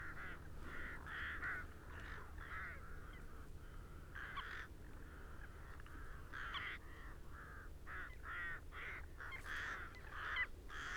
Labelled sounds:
Rook (Corvus frugilegus)
- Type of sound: call, flight call
- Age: adult
- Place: Ryedale District, (near Helperthorpe), North Yorkshire, England, United Kingdom
- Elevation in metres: 90
- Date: 2020-11-22 09:25
- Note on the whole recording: Rook call ... dpa 4060s in parabolic to MixPre3 ... not edited .... background noise